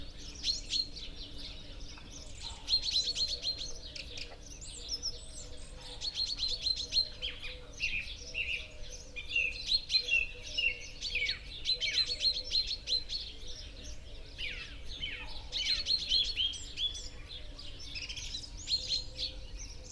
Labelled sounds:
Common Chaffinch (Fringilla coelebs)
- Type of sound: call
- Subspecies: coelebs
- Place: Ryedale District, (near Helperthorpe), North Yorkshire, England, United Kingdom
- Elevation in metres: 80
- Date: 2021-02-21 06:53